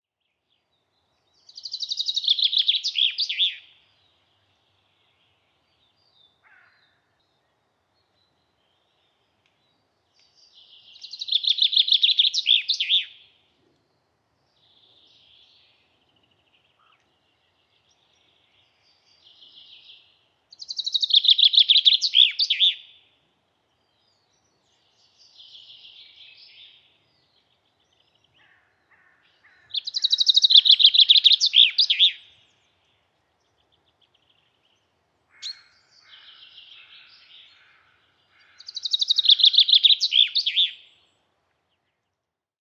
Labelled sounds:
Common Chaffinch (Fringilla coelebs)
- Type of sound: song
- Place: Bådahällan, Umeå Municipality, Västerbotten County, Sweden
- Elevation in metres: 0
- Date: 2023-04-18 07:00
- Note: SNR 65dB (ISO/ITU)